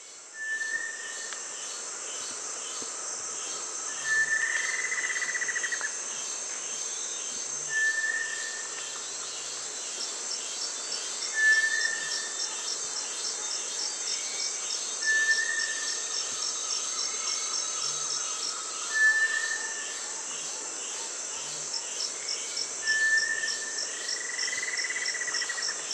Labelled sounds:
Aripuana Antwren (Herpsilochmus stotzi)
- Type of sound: song
- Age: adult
- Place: Machadinho d'Oeste, Rondônia, Brazil
- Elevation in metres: 120
- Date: 2023-09-23 07:00